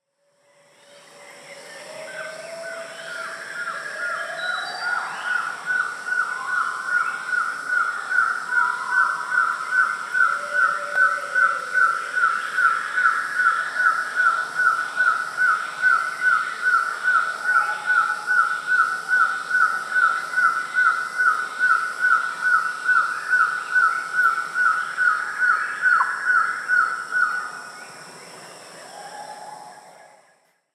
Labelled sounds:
Great Barbet (Psilopogon virens)
- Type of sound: song
- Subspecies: virens
- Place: Kaeng Krachan National Park, KM 26-29, Phetchaburi, Thailand
- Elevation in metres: 900
- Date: 2016-04-24 07:30